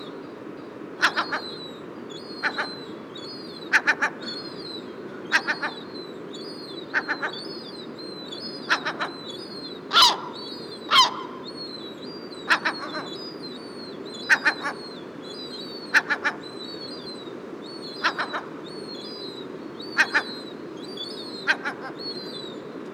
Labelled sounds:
European Herring Gull (Larus argentatus)
- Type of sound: alarm call
- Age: adult
- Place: Liepāja, Latvia
- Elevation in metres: 10
- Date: 2006-06-24 04:44
- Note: At the nest. Juv out of it on the roof. Juv begging calls can be heard in the background